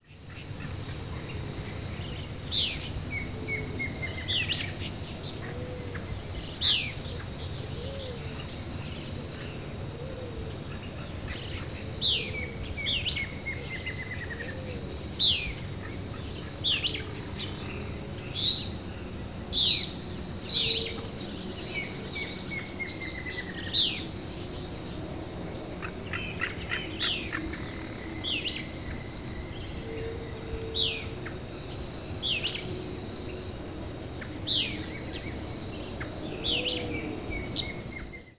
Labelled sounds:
Euler's Flycatcher (Lathrotriccus euleri)
- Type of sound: song
- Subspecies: euleri
- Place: Serra dos Cocais, Valinhos, São Paulo, Brazil
- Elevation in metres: 800
- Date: 2020-09-06 06:00